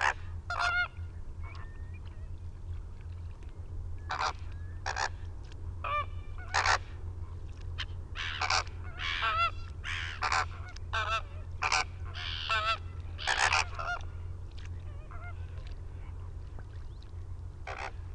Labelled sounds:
Greater Flamingo (Phoenicopterus roseus)
- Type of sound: call